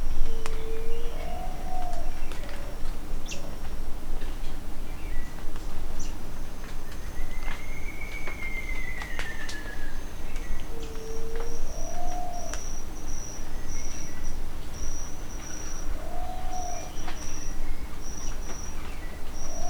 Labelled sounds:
Short-billed Pigeon (Patagioenas nigrirostris)
- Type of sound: song